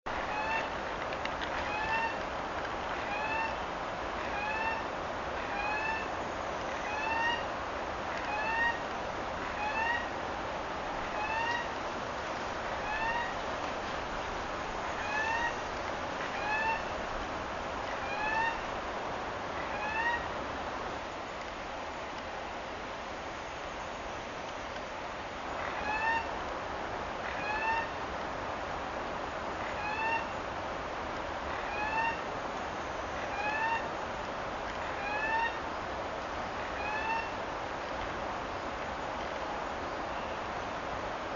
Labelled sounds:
Plate-billed Mountain Toucan (Andigena laminirostris)
- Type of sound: song
- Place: Ricaurte, Narino, Colombia
- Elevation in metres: 1700
- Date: 2013-04-16 17:00
- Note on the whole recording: Reserva Natural El Bosque (Ricaurte), en el río Miraflores. Bosque húmedo tropical, el individuo en árbol a 20 metros del suelo